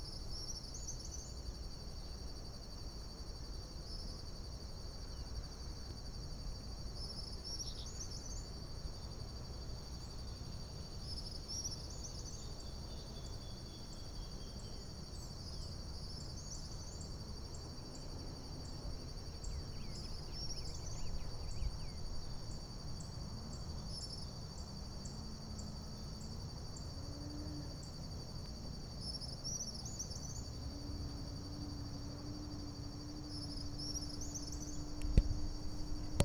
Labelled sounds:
Tropical Kingbird (Tyrannus melancholicus)
- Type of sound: song